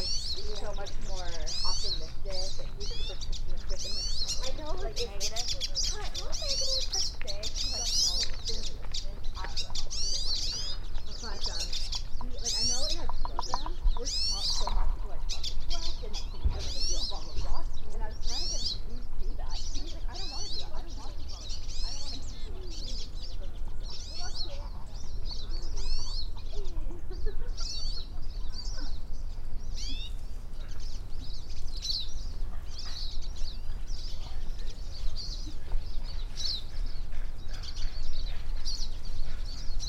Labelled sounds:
Pine Siskin (Spinus pinus)